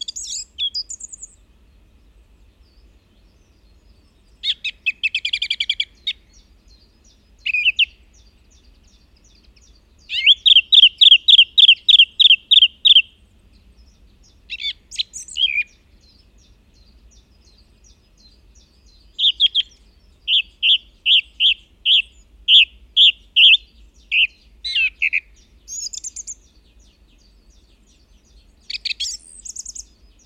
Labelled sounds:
Song Thrush (Turdus philomelos)
- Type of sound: song